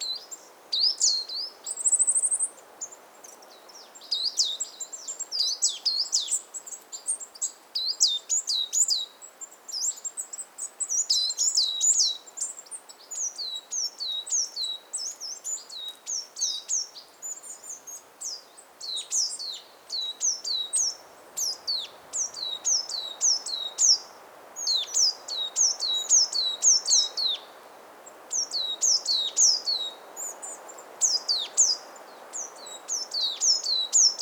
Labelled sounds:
Coal Tit (Periparus ater)